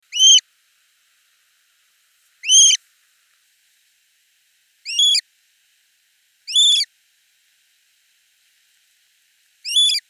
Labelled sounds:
Great-winged Petrel (Pterodroma macroptera)
- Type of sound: begging
- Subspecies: gouldi
- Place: Kauwahaia Island, Bethell's Beach, nr Auckland, New Zealand
- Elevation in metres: 15
- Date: 2009-11-26 22:00
- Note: chick recorded while it was still in burrow